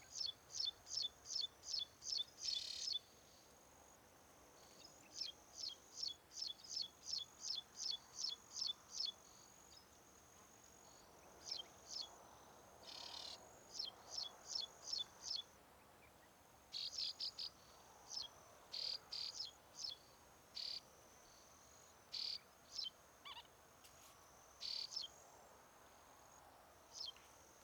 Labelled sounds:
Graceful Prinia (Prinia gracilis)